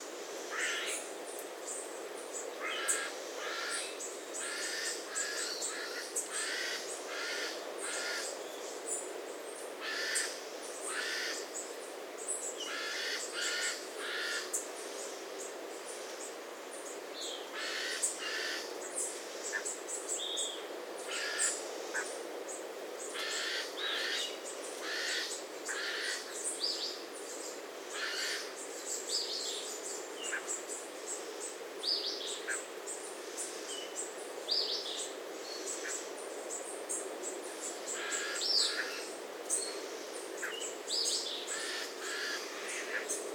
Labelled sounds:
White-breasted Thrasher (Ramphocinclus brachyurus)
- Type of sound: call
- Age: adult
- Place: near Praslin, St Lucia
- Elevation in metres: 20
- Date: 2005-07-17 09:00
- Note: distant harsh calls; recording obtained under govt supervision